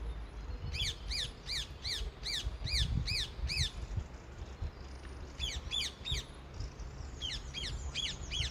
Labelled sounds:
Rose-ringed Parakeet (Psittacula krameri)
- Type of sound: alarm call
- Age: adult
- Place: Dublin, Dublin City, County Dublin, Ireland
- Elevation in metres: 20
- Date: 2022-09-23 07:00
- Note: Observed resident birds